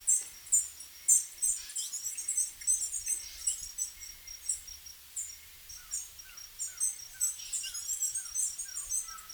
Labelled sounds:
Grey-throated Warbling Finch (Microspingus cabanisi)
- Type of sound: call
- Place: Doutor Pedrinho, Santa Catarina, Brazil
- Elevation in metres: 500
- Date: 2015-04-25 11:21